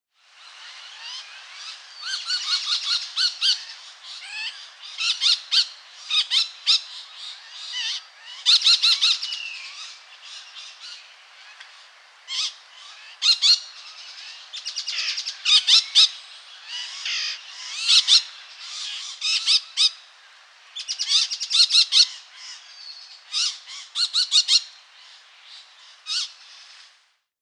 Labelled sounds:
Blue-winged Parakeet (Psittacula columboides)